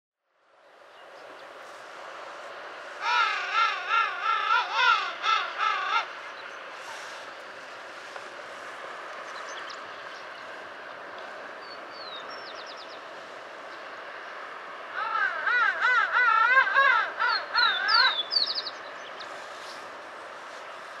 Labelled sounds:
King Penguin (Aptenodytes patagonicus)
- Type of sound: call
- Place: Bahía Inutil, XII Región, Chile
- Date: 2018-12-11 17:30